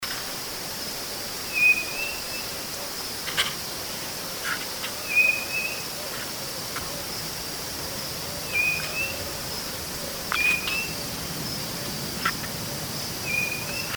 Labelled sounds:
White-bellied Nothura (Nothura boraquira)
- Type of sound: song
- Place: Prudente de Morais, MG., Brazil
- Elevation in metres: 714
- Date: 2015-06-08 09:46